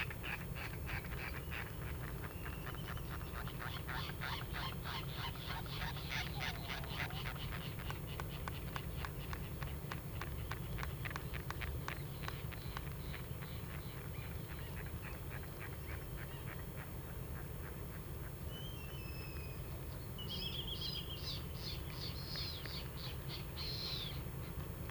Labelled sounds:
White Tern (Gygis alba)
- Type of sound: call